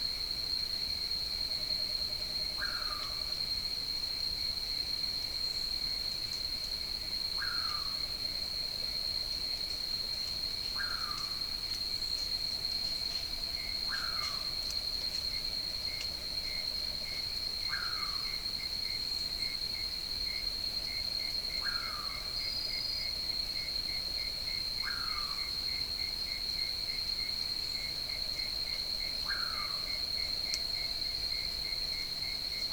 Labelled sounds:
Ocellated Poorwill (Nyctiphrynus ocellatus)
- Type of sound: song